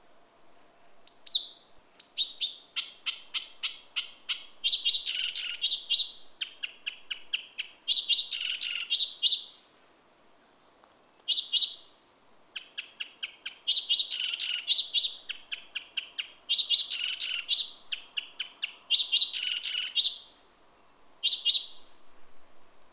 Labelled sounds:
Blyth's Reed Warbler (Acrocephalus dumetorum)